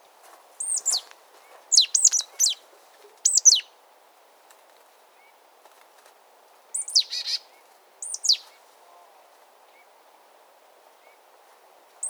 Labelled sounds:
Marsh Tit (Poecile palustris)
- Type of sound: call